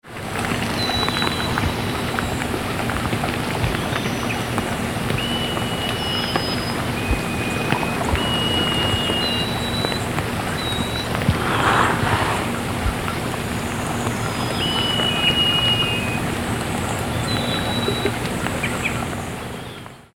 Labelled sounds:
Paramo Seedeater (Catamenia homochroa)
- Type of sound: song
- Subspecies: homochroa
- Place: Pichincha: Loma Yanayacu Polylepis forest, Volcán Pichincha, Ecuador
- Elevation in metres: 3750
- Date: 1996-03-10